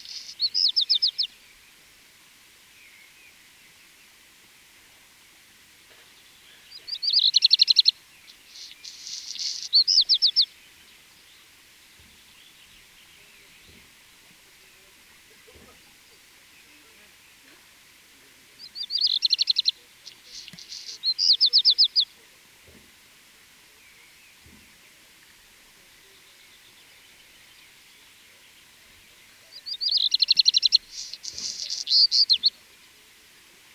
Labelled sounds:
Black Redstart (Phoenicurus ochruros)